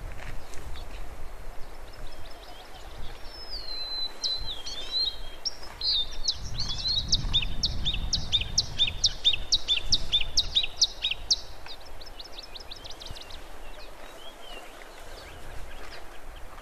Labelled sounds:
Bluethroat (Luscinia svecica)
- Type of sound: song